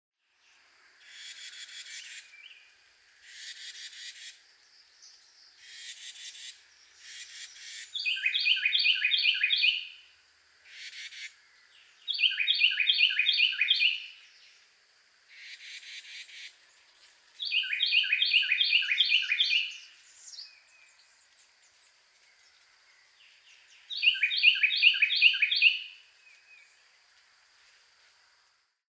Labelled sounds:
Carolina Wren (Thryothorus ludovicianus)
- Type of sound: call, song
- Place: Oak Hammock Trail, Merritt Island NWR, Brevard County, Florida, United States
- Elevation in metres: 0
- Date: 2014-03-21 08:53